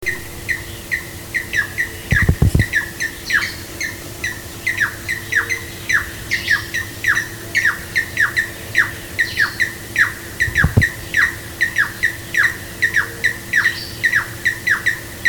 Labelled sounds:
Rufous-necked Wood Rail (Aramides axillaris)
- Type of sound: song
- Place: Cerro Blanco Reserva, Guayas, Ecuador
- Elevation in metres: 25
- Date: 1997-02-28 10:00